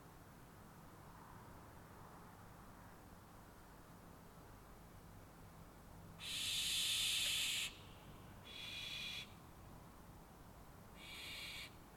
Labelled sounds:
Western Barn Owl (Tyto alba)